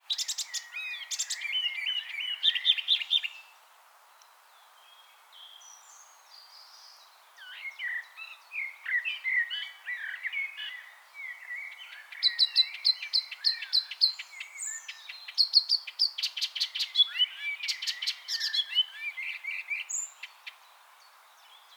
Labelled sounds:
Icterine Warbler (Hippolais icterina)
- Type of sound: song
- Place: Groß-Gerau (near Trebur), Darmstadt, Hessen, Germany
- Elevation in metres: 90
- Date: 2021-06-11 17:00